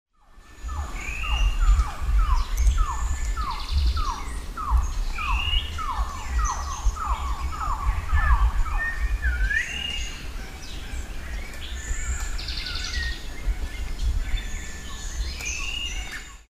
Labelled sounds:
Aztec Thrush (Ridgwayia pinicola)
- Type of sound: song, respiración
- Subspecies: pinicola
- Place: Montitlán, Cuauhtémoc Municipality, Colima, Colima, Mexico
- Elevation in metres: 2100
- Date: 2021-04-17 09:00